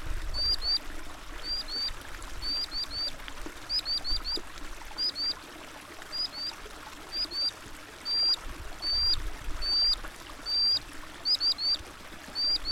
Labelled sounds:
Common Sandpiper (Actitis hypoleucos)
- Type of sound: alarm call